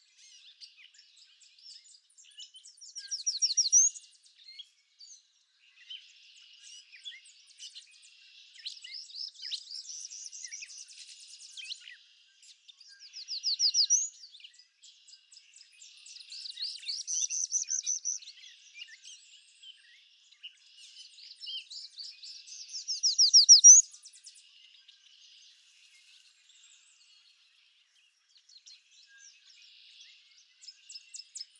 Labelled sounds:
American Redstart (Setophaga ruticilla)
- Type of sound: song